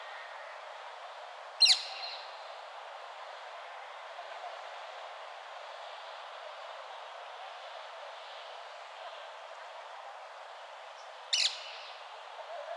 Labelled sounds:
Rose-ringed Parakeet (Psittacula krameri)
- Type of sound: call, flight call
- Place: quai de valmy - square villemin (near Paris), Département de Paris, Île-de-France, France
- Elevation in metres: 40
- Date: 2024-04-21 10:20